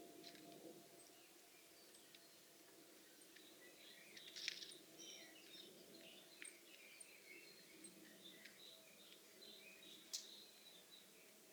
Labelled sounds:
Goldcrest (Regulus regulus)
- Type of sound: call